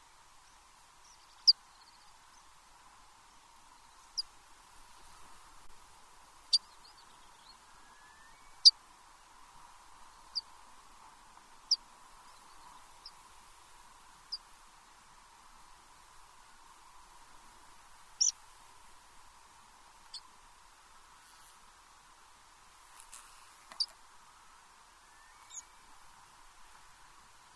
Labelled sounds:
Water Pipit (Anthus spinoletta)
- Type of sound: call